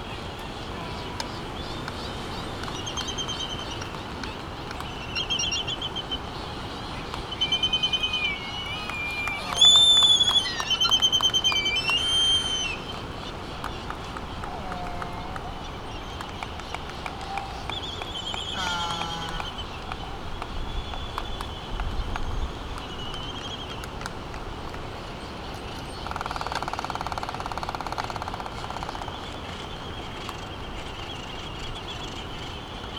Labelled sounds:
Laysan Albatross (Phoebastria immutabilis)
- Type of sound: display